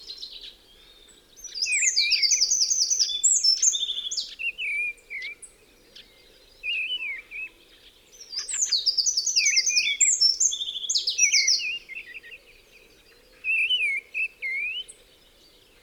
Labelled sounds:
Mistle Thrush (Turdus viscivorus)
- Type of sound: song
- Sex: male
- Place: Ryedale District (near West Lutton), North Yorkshire, England, United Kingdom
- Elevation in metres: 100
- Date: 2012-03-04 07:12
- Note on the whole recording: Mistle thrush soundscape ... not filtered ... parabolic